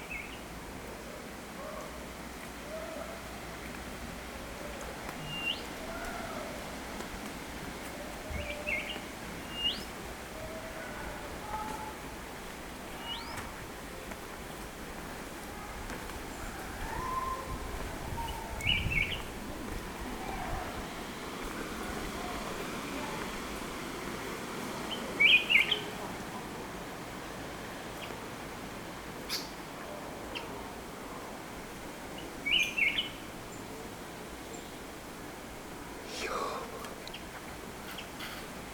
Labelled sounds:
Black-crested Bulbul (Rubigula flaviventris)
- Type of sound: song